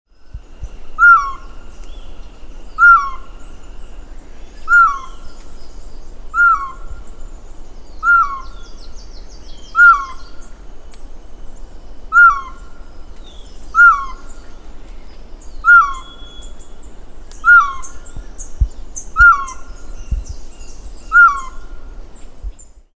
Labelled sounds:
White-throated Antpitta (Grallaria albigula)
- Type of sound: call
- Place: Capiri, Marcapata, Cusco, Peru
- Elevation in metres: 1900
- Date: 2008-06-02 07:00